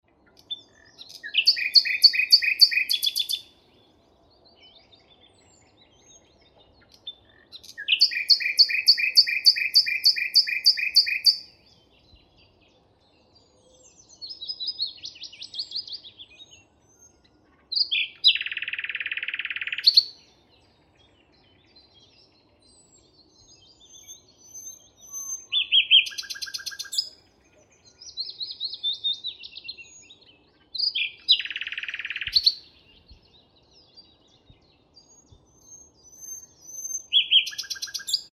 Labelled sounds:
Common Nightingale (Luscinia megarhynchos)
- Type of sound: song
- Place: Gmina Pszczyna, pszczyński, śląskie, Poland
- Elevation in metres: 240
- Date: 2016-05-06 07:00